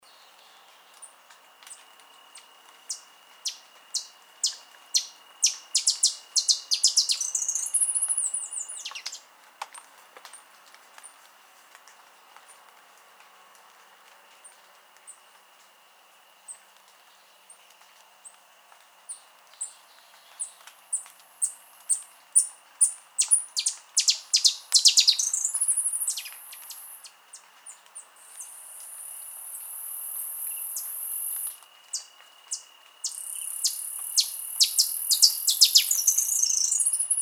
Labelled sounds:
Common Bush Tanager (Chlorospingus flavopectus)
- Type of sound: song
- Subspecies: hiaticolus
- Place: ECOAN Lodge, Abra Patricia, San Martin, Peru
- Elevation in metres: 2200
- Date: 2014-08-05 18:00
- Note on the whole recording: Natural song of unseen bird (different from XC277135 or XC277136) perched about 7m up in canopy of humid temperate forest on ridgetop at dusk